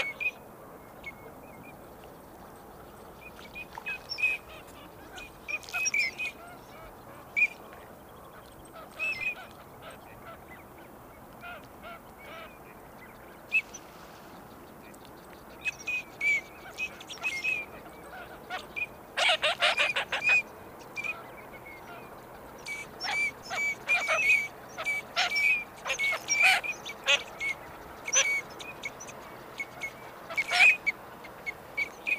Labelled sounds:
Green-winged Teal (Anas carolinensis)
- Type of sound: call